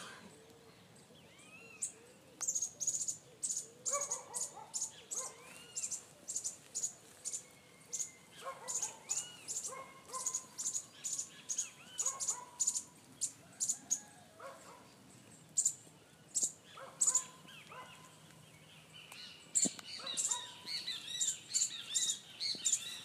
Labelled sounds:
Pallid Spinetail (Cranioleuca pallida)
- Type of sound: alarm call